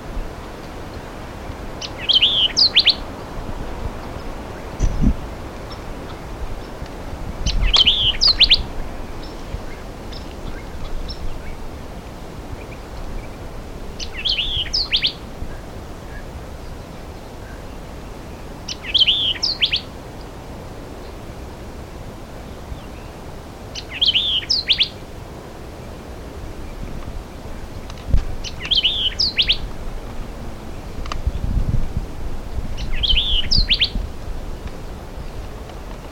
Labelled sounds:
White-eyed Vireo (Vireo griseus)
- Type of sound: song